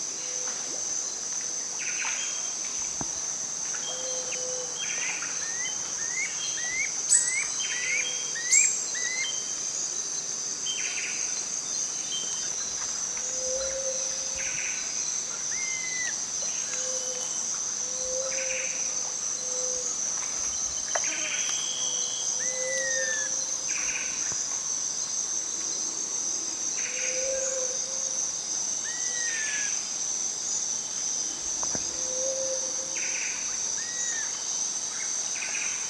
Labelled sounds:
Spotted Puffbird (Bucco tamatia)
- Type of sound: call
- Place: Uarini, State of Amazonas, Brazil
- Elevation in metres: 40
- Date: 2018-04-04 08:00